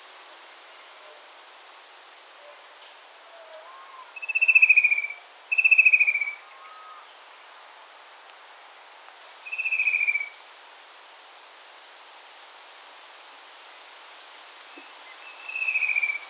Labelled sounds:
Fan-tailed Cuckoo (Cacomantis flabelliformis)
- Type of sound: song
- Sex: male
- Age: adult
- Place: Deep Creek, Yankalilla, South Australia, Australia
- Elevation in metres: 220
- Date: 2022-08-04 10:29
- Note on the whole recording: EDIT: High pass Filter at 250hrtz, normalize at -3db. Bird in forest canopy where it was well hidden among the foliage approximately 7 meters from the mic. The focal bird was shy and would stop singing momentarily when I attempted to move closer toward it. At 0:04 and 0:13 , 0:14 seconds a superb-fairywren are heard. Weather : fine and cool with part cloud